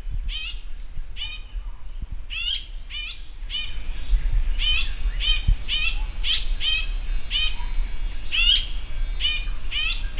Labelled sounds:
Olive Bulbul (Iole viridescens)
- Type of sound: call